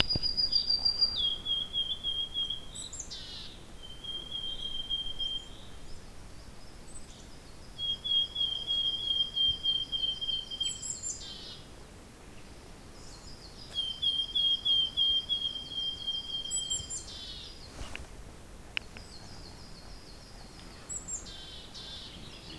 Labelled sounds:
Willow Tit (Poecile montanus)
- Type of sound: call, song
- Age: adult
- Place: Miskolc, Miskolci, Borsod-Abaúj-Zemplén, Hungary
- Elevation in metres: 800
- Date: 2023-04-08 10:20
- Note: Mixed coniferous and temperate deciduous forest. At least four birds present and at least two were singing. No exact coordinates